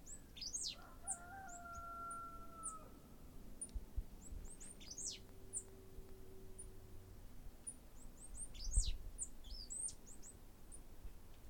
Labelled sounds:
Grey-browed Brushfinch (Arremon assimilis)